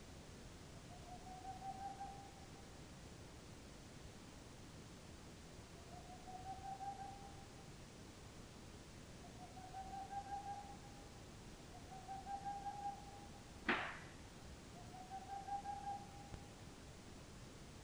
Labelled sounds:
Boreal Owl (Aegolius funereus)
- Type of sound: song